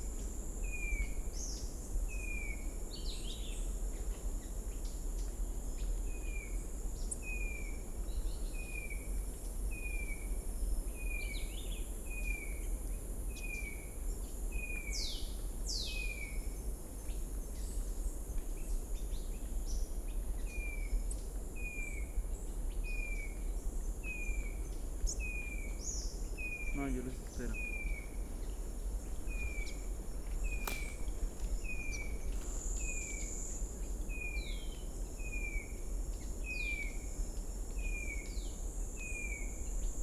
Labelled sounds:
Slaty-capped Shrike-Vireo (Vireolanius leucotis)
- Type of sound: song